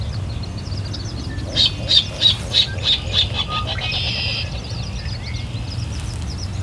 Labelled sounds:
Virginia Rail (Rallus limicola)
- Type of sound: call
- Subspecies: limicola
- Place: Great Meadows National Wildlife Refuge, Concord, Massachusetts, United States
- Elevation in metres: 0
- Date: 2022-05-18 19:30
- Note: Single call from an unseen bird; at least two had been visible previously. Another call given a few minutes before